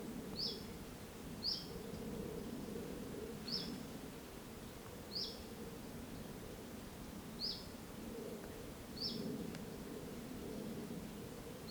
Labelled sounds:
Common Chiffchaff (Phylloscopus collybita)
- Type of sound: call